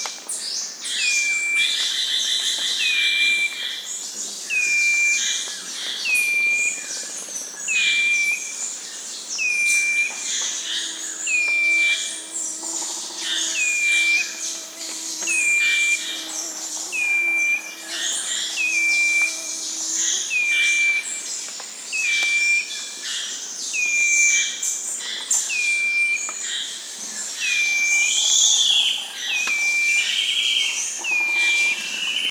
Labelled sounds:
Slaty-capped Shrike-Vireo (Vireolanius leucotis)
- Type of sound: song